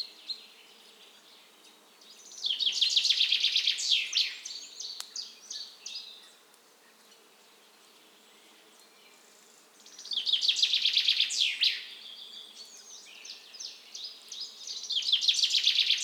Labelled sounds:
Common Chaffinch (Fringilla coelebs)
- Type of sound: song